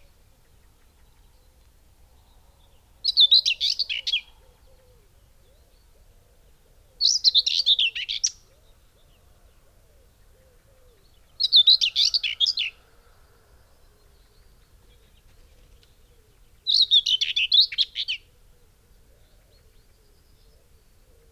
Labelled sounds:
Common Whitethroat (Curruca communis)